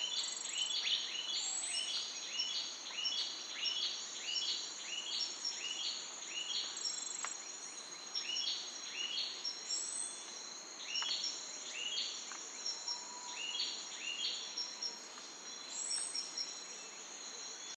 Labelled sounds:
Ashy Tailorbird (Orthotomus ruficeps)
- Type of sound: song